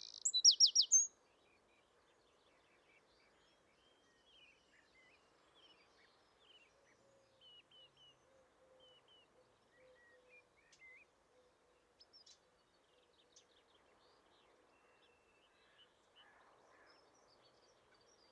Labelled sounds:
Song Thrush (Turdus philomelos)